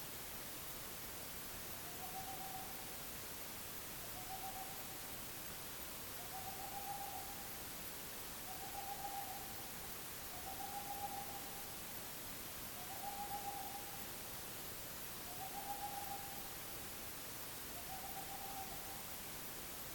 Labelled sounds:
Boreal Owl (Aegolius funereus)